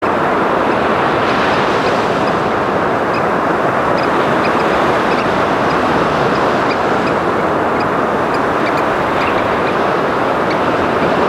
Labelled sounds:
Kentish Plover (Charadrius alexandrinus)
- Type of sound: call
- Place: Astara, Azerbaijan
- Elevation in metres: -30
- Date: 2019-03-30 06:00